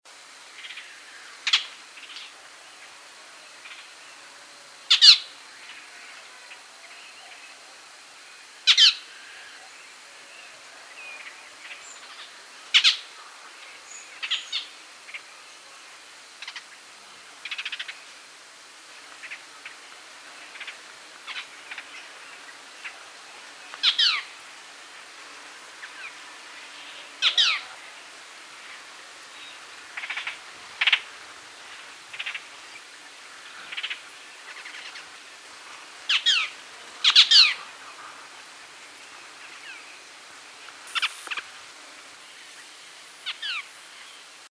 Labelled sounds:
Austral Blackbird (Curaeus curaeus)
- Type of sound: call
- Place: Piedra Azul Alto, Puerto Montt, Llanquihue, Los Lagos, Chile
- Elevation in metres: 100
- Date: 2020-02-27 13:01
- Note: DCB 801-6b